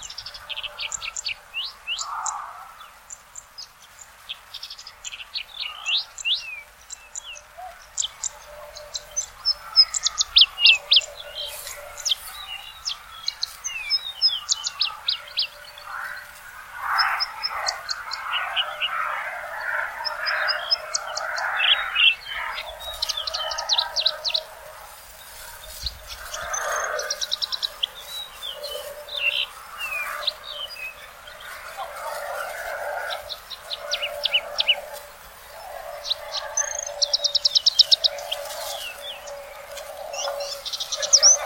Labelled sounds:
Horsfield's Bush Lark (Mirafra javanica)
- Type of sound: song